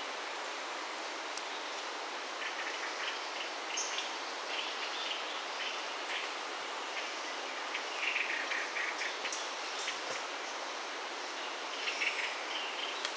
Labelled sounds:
Placid Greenbul (Phyllastrephus placidus)
- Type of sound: call